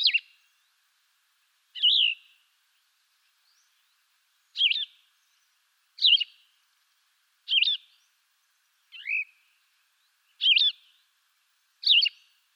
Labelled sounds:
Plumbeous Vireo (Vireo plumbeus)
- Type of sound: song